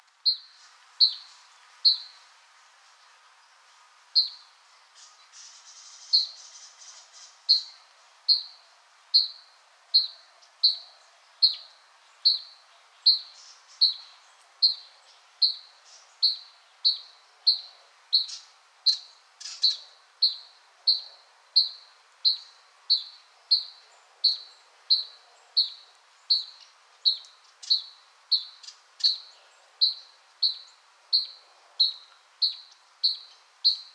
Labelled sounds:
Canyon Wren (Catherpes mexicanus)
- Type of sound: call
- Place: Mesa, Maricopa County, Arizona, United States
- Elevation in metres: 420
- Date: 2019-12-09 10:56